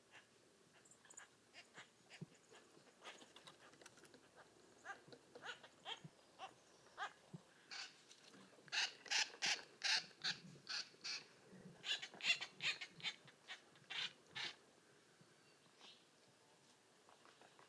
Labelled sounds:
Acorn Woodpecker (Melanerpes formicivorus)
- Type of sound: call